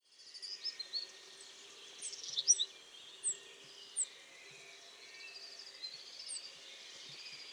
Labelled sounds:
Rock Bunting (Emberiza cia)
- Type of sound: flight call
- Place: Le Reposoir, Haute-Savoie, Auvergne-Rhône-Alpes, France
- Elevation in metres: 1800
- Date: 2020-06-13 07:30